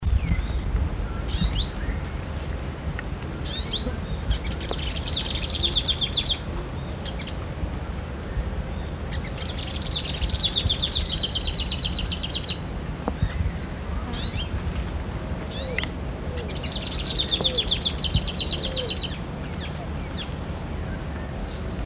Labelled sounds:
Olive-backed Sunbird (Cinnyris jugularis)
- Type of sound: call, song
- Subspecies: flavigastra
- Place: Solomon Islands 2 km N Gizo, Ghizo, Western Province, Solomon Islands
- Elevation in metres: 43
- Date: 2006-12-18 11:55